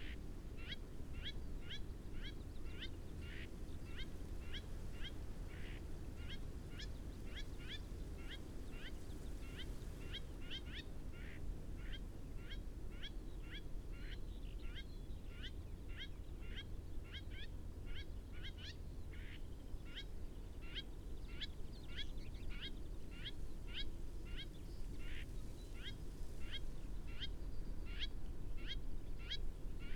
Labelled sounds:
Common Whitethroat (Curruca communis)
- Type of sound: call